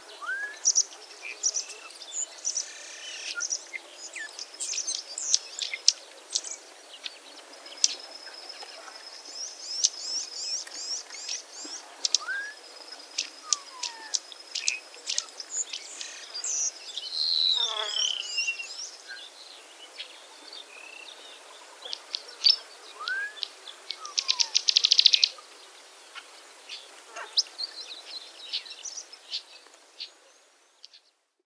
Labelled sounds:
Green-winged Pytilia (Pytilia melba)
- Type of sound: call
- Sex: male
- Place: Maquassi Hills Local Municipality (near Wolmaransstad), Southern DC, North West, South Africa
- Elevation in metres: 1400
- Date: 2021-02-20 05:30
- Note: Calling from low shrubs while foraging